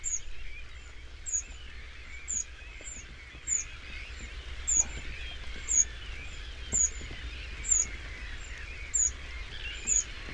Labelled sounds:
Eurasian Wren (Troglodytes troglodytes)
- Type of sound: begging call, call
- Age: juvenile
- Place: Ireland (near Tacumshane), Wexford, County Wexford, Ireland
- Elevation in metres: 0
- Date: 2021-06-23 18:00